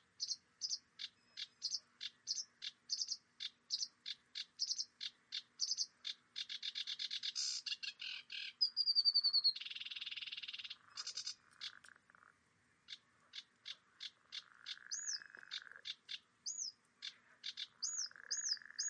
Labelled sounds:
Sedge Warbler (Acrocephalus schoenobaenus)
- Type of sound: song